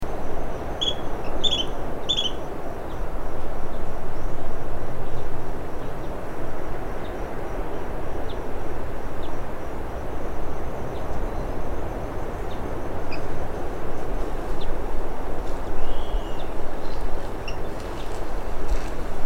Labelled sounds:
Hangnest Tody-Tyrant (Hemitriccus nidipendulus)
- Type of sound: song
- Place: Cabo Frio, RJ, Brazil
- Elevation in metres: 10
- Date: 2014-09-01 11:15
- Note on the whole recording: Extended cut of sporadic natural song delivered from restinga adjacent to trail. Signal amplified a few dB